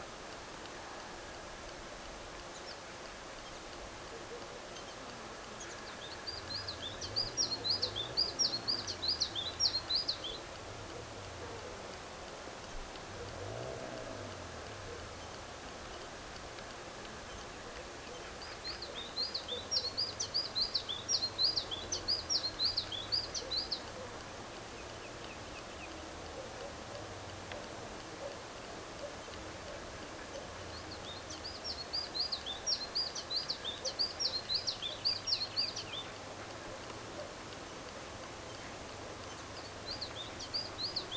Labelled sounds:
Common Chiffchaff (Phylloscopus collybita)
- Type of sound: song